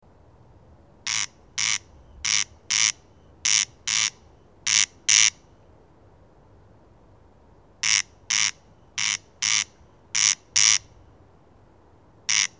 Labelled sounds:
Corn Crake (Crex crex)
- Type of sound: song
- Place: Voksa, Norway
- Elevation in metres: 10
- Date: 2012-05-19 23:56